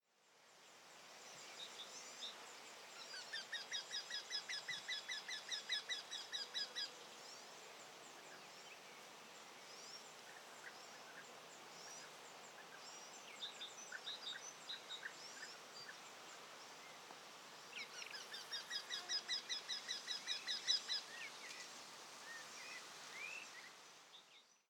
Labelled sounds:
Eurasian Wryneck (Jynx torquilla)
- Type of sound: song
- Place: Baix Camp (near Riudecols), Tarragona, Catalunya, Spain
- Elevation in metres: 320
- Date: 2020-05-17 12:00